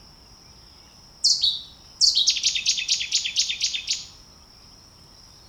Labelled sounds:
Cetti's Warbler (Cettia cetti)
- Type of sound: song
- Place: Santiago (near Tavira), Tavira, Faro, Portugal
- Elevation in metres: 10
- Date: 2019-05-02 19:15